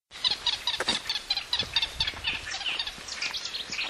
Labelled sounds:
Common Moorhen (Gallinula chloropus)
- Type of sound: alarm call, flight call
- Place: Hula Valley Nature Preserve, HaZafon, Israel
- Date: 2011-04-21 10:00
- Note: Flushing